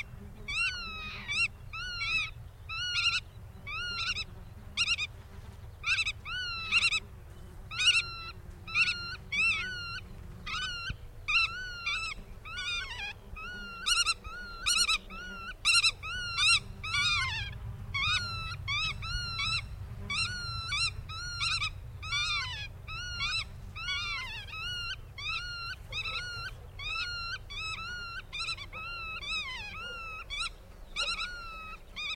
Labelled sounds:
Black-tailed Godwit (Limosa limosa)
- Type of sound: alarm call